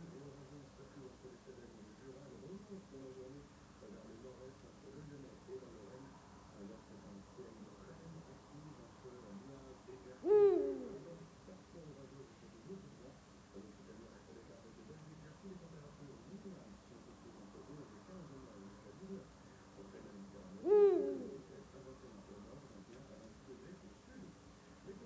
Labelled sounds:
Eurasian Eagle-Owl (Bubo bubo)
- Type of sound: song